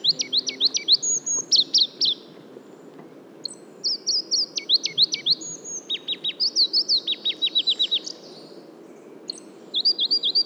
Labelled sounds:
Pallas's Leaf Warbler (Phylloscopus proregulus)
- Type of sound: song
- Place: Bolshoy Mamay, Kabansky District, Buryatiya Republits, Russian Federation
- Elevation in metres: 550
- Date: 2017-06-16 15:30
- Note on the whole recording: ID confirmed by Stanislas Wroza in the forum